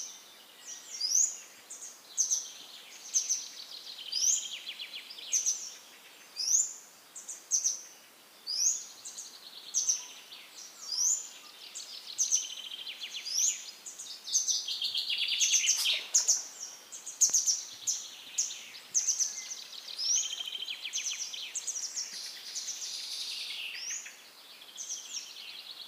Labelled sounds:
Grey Wagtail (Motacilla cinerea)